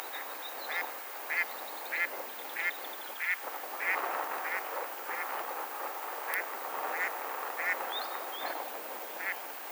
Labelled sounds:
Mallard (Anas platyrhynchos)
- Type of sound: flight call, nocturnal flight call
- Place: Gif-sur-Yvette, Essonne, Île-de-France, France
- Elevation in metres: 70
- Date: 2020-03-01 19:30